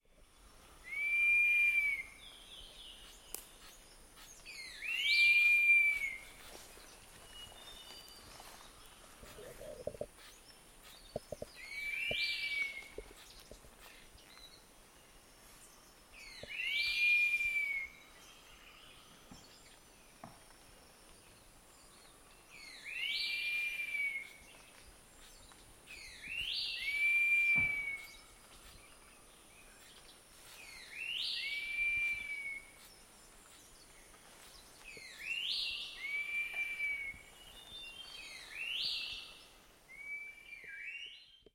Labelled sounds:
Purple Cochoa (Cochoa purpurea)
- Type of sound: song
- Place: below Sessni camp, EagleNest, India
- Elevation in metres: 1000
- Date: 2015-04-04 10:30
- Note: This bird was not seen, but calling strongly for some minutes in the canopy along the track below Sessni. It was quite misty and viewing the canopy was very difficult. Playback was used to try and coax the bird into a place where it could be viewed, but to no avail. I am pretty sure that this is indeed Purple Cochoa (and the guide we were with was adamant it was!) but I have never heard Purple (or Green) Cochoa before and there are rather few recordings of the former on XC for comparative checking. For that reason, I would be very grateful for any comments, confirmatory or otherwise (!) on this recording. Many thanks in advance